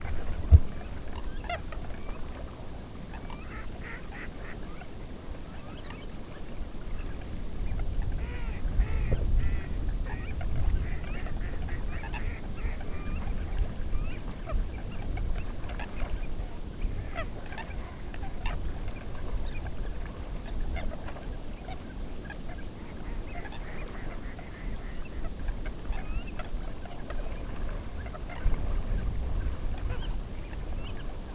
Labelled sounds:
American Coot (Fulica americana)
- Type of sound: call
- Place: Hope Lake, Glacier County, Montana, United States
- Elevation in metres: 1200
- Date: 2016-09-24 18:31